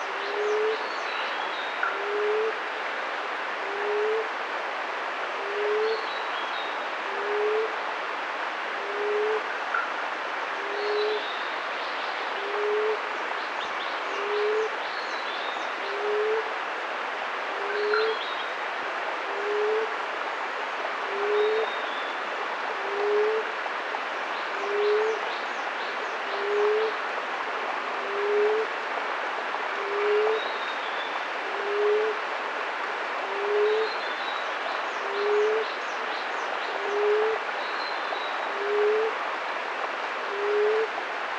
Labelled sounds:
Common Emerald Dove (Chalcophaps indica)
- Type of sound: song